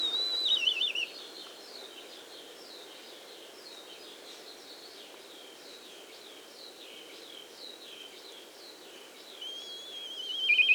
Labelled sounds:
Black Kite (Milvus migrans)
- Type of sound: begging call
- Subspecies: lineatus
- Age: juvenile
- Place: Kabansky District, Buryatiya Republits, Russian Federation
- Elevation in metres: 460
- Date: 2019-06-22 05:00